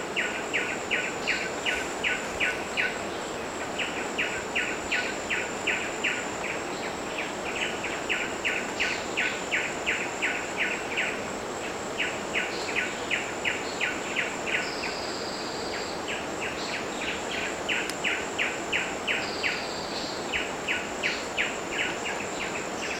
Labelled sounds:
Pin-striped Tit-Babbler (Mixornis gularis)
- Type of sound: song